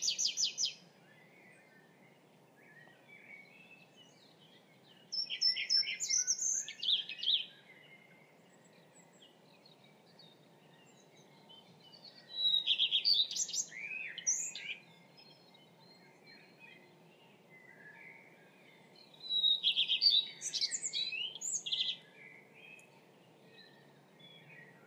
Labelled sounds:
Common Redstart (Phoenicurus phoenicurus)
- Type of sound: song